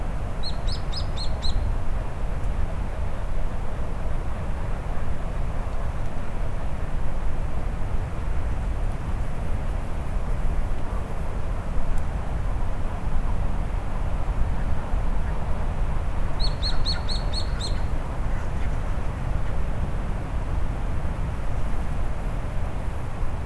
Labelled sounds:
Black-winged Petrel (Pterodroma nigripennis)
- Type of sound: call
- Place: Mangere Island, Chatham Islands, New Zealand
- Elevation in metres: 50
- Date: 2015-02-25 03:30